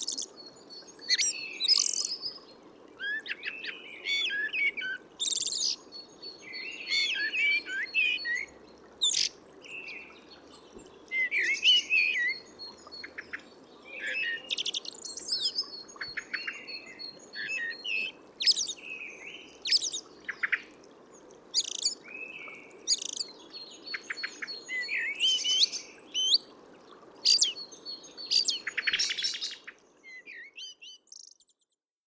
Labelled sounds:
Common Blackbird (Turdus merula)